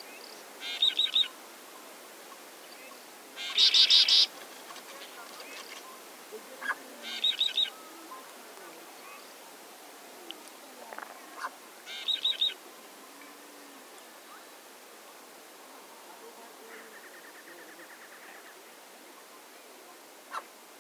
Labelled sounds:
Somali Fiscal (Lanius somalicus)
- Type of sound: song